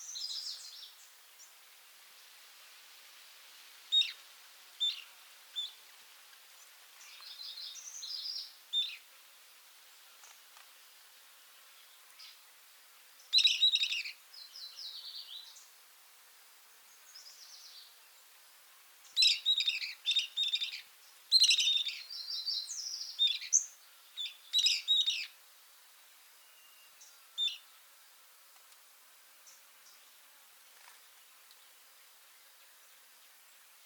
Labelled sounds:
Northern Beardless Tyrannulet (Camptostoma imberbe)
- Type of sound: call